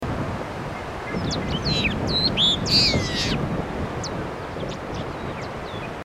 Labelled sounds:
Long-tailed Meadowlark (Leistes loyca)
- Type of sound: song
- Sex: male
- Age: adult
- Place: Laguna Nimez, Calafate, Santa Cruz, Argentina., Argentina
- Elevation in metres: 180
- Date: 2020-01-12 11:00